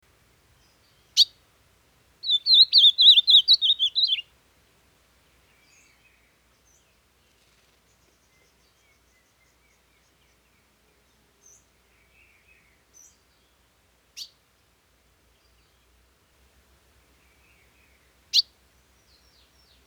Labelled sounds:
Ultramarine Grosbeak (Cyanoloxia brissonii)
- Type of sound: call, song
- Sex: male
- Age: adult
- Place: 5km south of Palmeiras, BA, Brazil
- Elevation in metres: 800
- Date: 2020-08-31 07:30